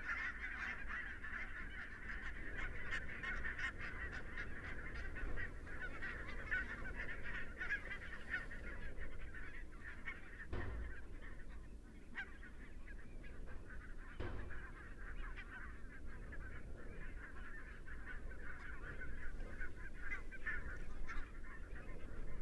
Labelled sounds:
Barnacle Goose (Branta leucopsis)